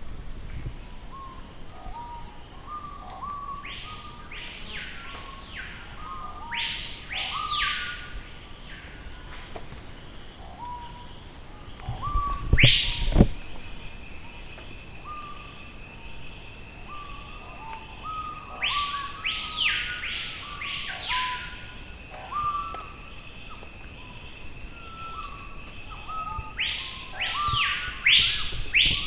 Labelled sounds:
Screaming Piha (Lipaugus vociferans)
- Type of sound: song